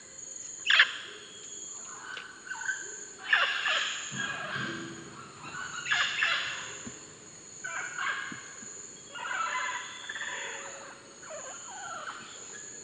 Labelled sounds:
Southern Mealy Amazon (Amazona farinosa)
- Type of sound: call
- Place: R’o Yanayacu area near Muyuna lodge, Loreto, Peru
- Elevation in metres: 90
- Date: 2015-05-27 15:30